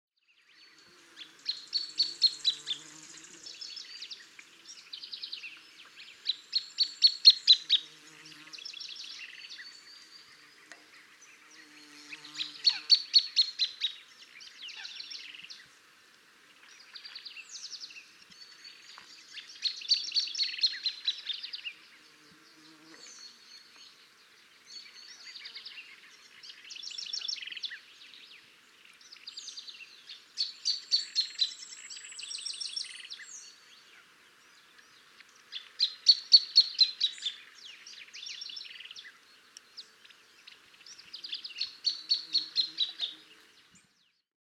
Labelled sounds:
Spot-breasted Thornbird (Phacellodomus maculipectus)
- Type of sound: song
- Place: Potreros de Yala, Jujuy, Argentina
- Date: 2013-10-19 08:00